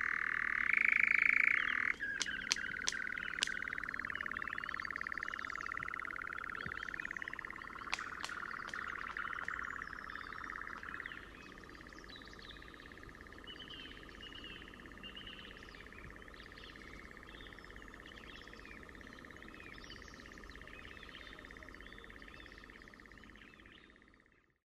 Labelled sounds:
European Nightjar (Caprimulgus europaeus)